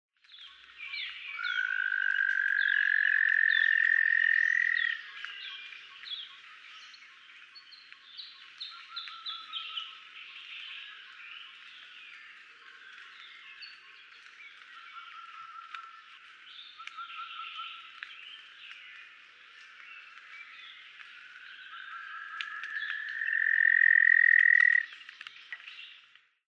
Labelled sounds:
Scaly-throated Honeyguide (Indicator variegatus)
- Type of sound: song
- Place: Dlinza Forest Nature Reserve, Kwazulu-Natal, South Africa
- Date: 2014-11-01 08:00